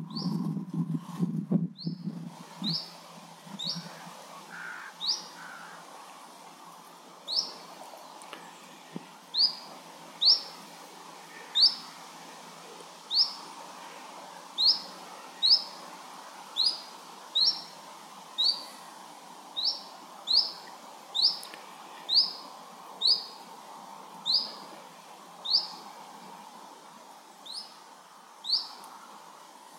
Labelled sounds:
Common Chiffchaff (Phylloscopus collybita)
- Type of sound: call